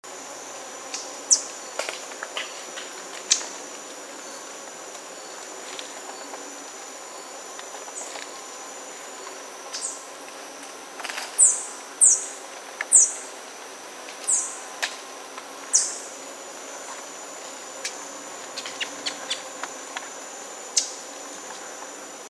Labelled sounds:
Yellow-backed Tanager (Hemithraupis flavicollis)
- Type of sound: call
- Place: Comodoro, Mato Grosso, Brazil
- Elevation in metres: 550
- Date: 2001-11-20 06:11
- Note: 6 km north of town - humid gallery forest along river in campinarana - natural sounds of birds in canopy